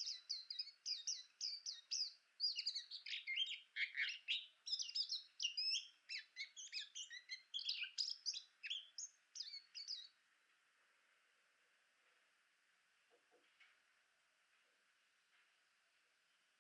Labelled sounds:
Swinhoe's White-eye (Zosterops simplex)